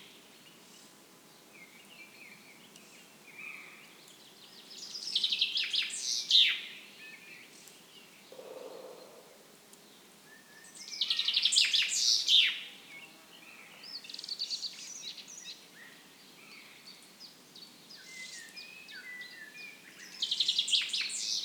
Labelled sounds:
Common Chaffinch (Fringilla coelebs)
- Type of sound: song